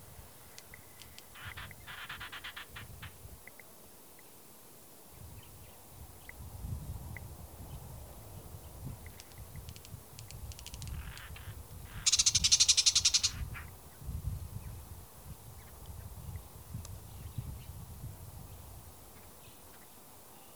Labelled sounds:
Boucard's Wren (Campylorhynchus jocosus)